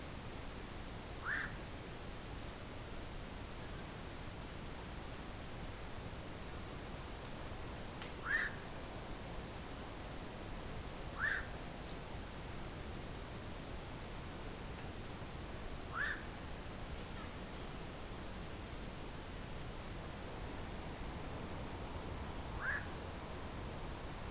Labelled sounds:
Black-crowned Night Heron (Nycticorax nycticorax)
- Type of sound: nocturnal flight call
- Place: Drachten, Smallingerland, Friesland, Netherlands
- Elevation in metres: 0
- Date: 2023-08-21 23:00